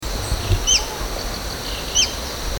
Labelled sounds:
Philippine Falconet (Microhierax erythrogenys)
- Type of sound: call
- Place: Mount Kitanglad, Bukidnon Province, Mindanao, Philippines
- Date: 1997-07-08